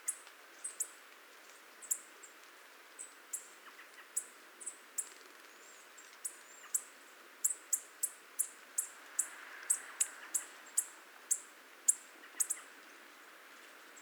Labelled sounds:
Pardusco (Nephelornis oneilli)
- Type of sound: call